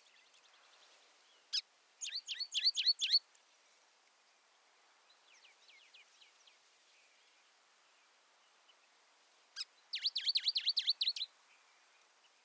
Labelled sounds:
Canyon Towhee (Melozone fusca)
- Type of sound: song